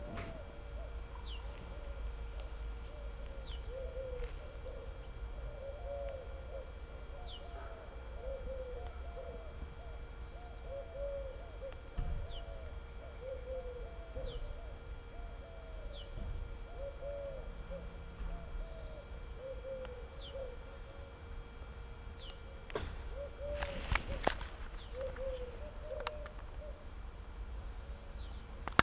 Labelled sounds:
Eurasian Collared Dove (Streptopelia decaocto)
- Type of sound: call
- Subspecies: decaocto
- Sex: male, uncertain
- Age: adult
- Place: Gmina Kęty (near Kęty), Powiat oświęcimski, Małopolskie, Poland
- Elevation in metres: 280
- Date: 2022-01-19 15:00